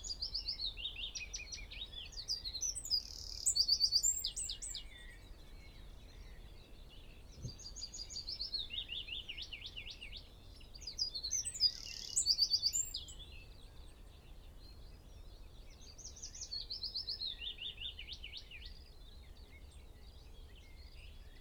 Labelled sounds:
Willow Warbler (Phylloscopus trochilus)
- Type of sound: song